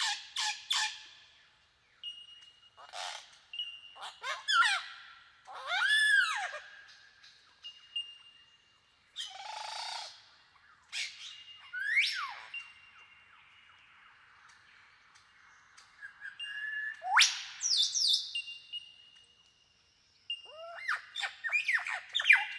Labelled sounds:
Superb Lyrebird (Menura novaehollandiae)